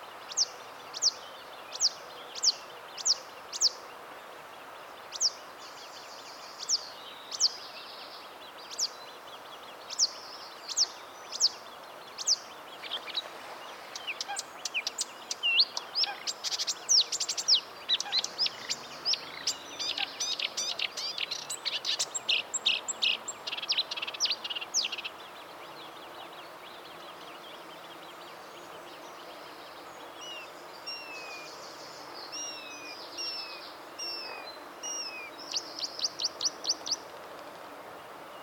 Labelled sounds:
Marsh Warbler (Acrocephalus palustris)
- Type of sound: song